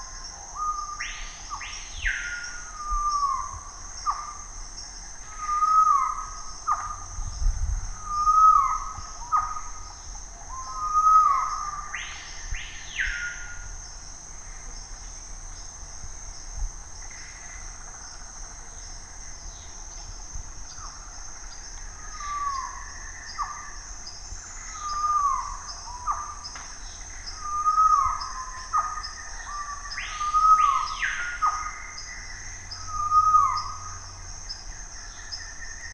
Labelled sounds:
Pavonine Quetzal (Pharomachrus pavoninus)
- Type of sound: song